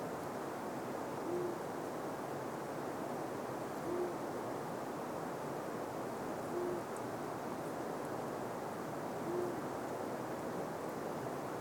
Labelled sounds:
Long-eared Owl (Asio otus)
- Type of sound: song